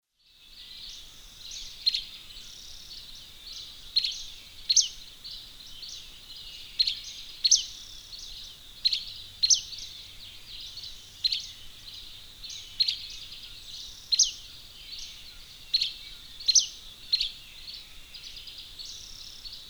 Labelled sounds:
Buff-breasted Flycatcher (Empidonax fulvifrons)
- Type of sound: dawn song
- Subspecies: pygmaeus
- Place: Reef Campground, Carr Canyon, Huachuca Mtns, Cochise County, Arizona, United States
- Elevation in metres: 2200
- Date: 2020-07-07 05:13